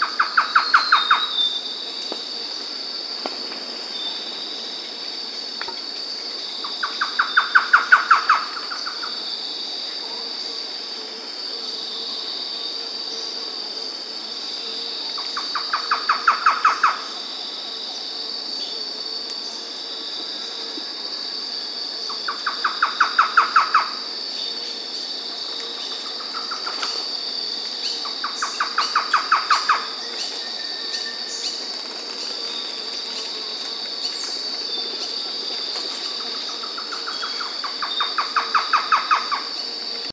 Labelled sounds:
Orange-breasted Trogon (Harpactes oreskios)
- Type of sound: song